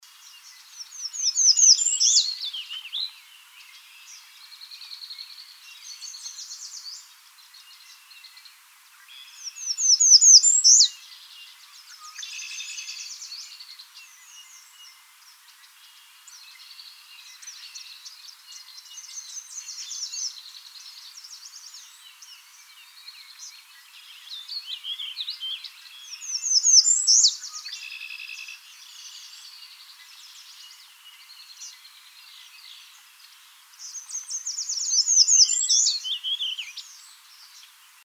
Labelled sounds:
American Redstart (Setophaga ruticilla)
- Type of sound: song
- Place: Tawas Point, Michigan, United States
- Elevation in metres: 180
- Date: 2016-05-21